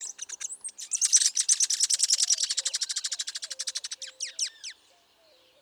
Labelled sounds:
White-throated Towhee (Melozone albicollis)
- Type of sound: call
- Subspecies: albicollis
- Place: San Pablo Etla, San Pablo Etla, Oaxaca, Mexico
- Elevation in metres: 1700
- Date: 2021-05-11 07:00